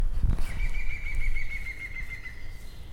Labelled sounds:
European Green Woodpecker (Picus viridis)
- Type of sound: song
- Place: Rebigue, Haute-Garonne, Occitanie, France
- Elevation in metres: 280
- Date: 2021-02-27 10:00